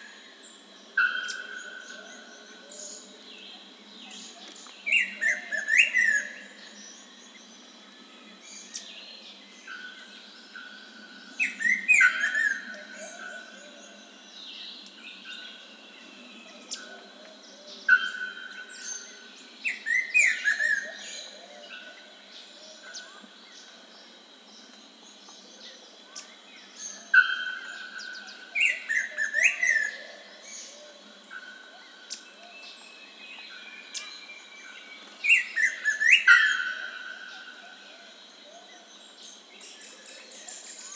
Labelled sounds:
Black-throated Grosbeak (Saltator fuliginosus)
- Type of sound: song